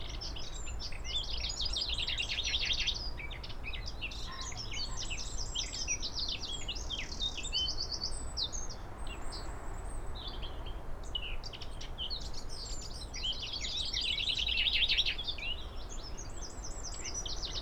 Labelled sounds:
Common Chaffinch (Fringilla coelebs)